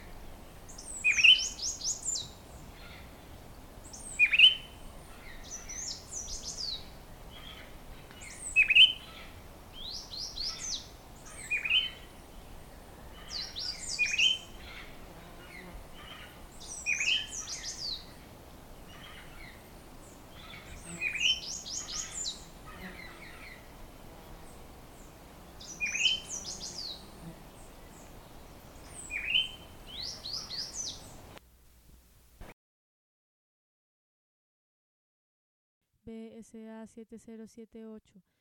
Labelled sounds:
Grey-breasted Wood Wren (Henicorhina leucophrys)